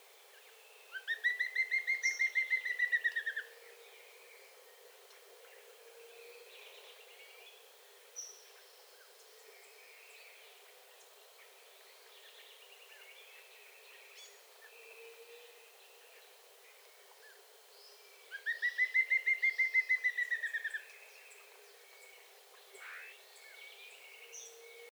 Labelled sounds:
Spot-breasted Antvireo (Dysithamnus stictothorax)
- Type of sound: song